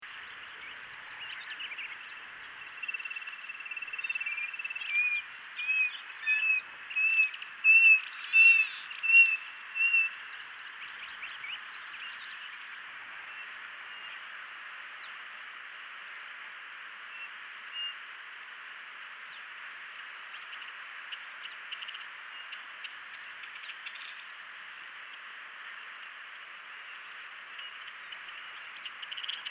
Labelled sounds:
Brushland Tinamou (Nothoprocta cinerascens)
- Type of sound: song
- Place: North-east of La Para, Mar Chiquita, Córdoba, Argentina
- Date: 2013-10-28 16:00
- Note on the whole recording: Also: Tawny-crowned Pygmy-Tyrant